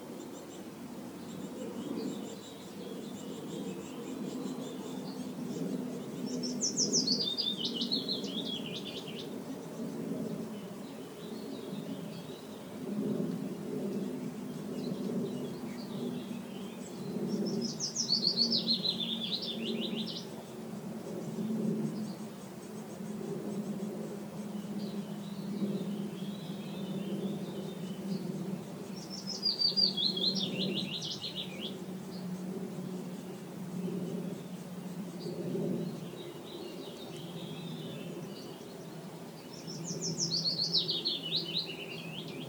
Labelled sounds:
Willow Warbler (Phylloscopus trochilus)
- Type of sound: song